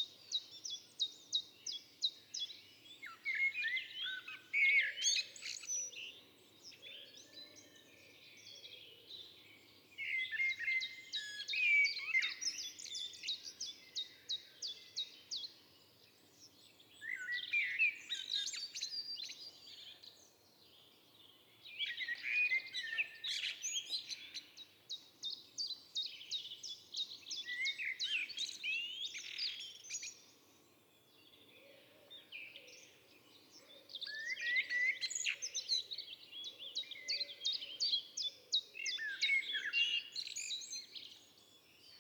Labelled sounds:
Common Blackbird (Turdus merula)
- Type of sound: song